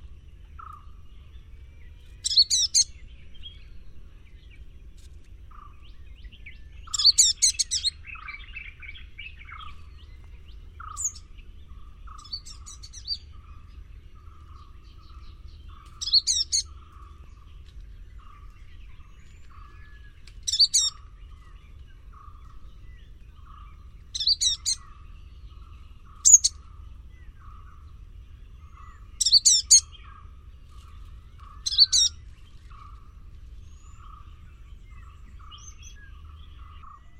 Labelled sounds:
Purple-rumped Sunbird (Leptocoma zeylonica)
- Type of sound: call